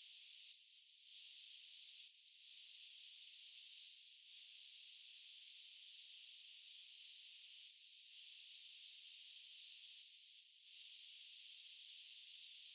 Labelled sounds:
European Robin (Erithacus rubecula)
- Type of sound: call